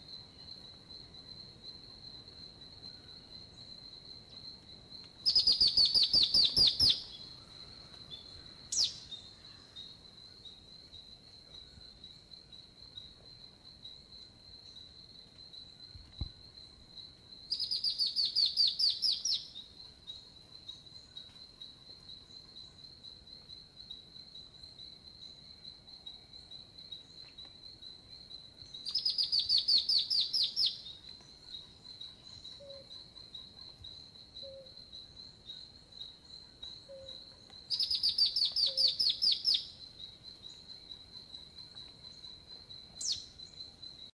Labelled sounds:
Black-throated Antbird (Myrmophylax atrothorax)